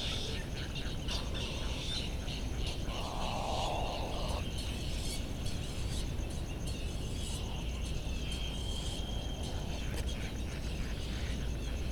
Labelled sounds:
Bonin Petrel (Pterodroma hypoleuca)